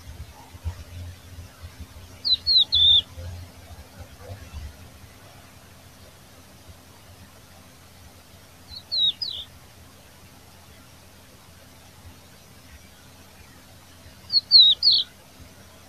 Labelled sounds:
Crested Lark (Galerida cristata)
- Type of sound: call